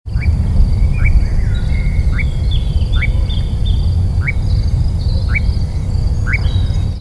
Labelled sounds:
European Nightjar (Caprimulgus europaeus)
- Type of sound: call, flight call
- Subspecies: europaeus
- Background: Turdus philomelos (?)
- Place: North Rhine-Westphalia (near Brüggen), Düsseldorf, Nordrhein-Westfalen, Germany
- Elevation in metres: 60
- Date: 2016-05-27 22:00
- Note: noise reduction habitat: open heath area in a forrest, good weather conditions, bird was visible in flight, invisible on ground while singing recorded with Zoom H6 + Sennheiser MHK 816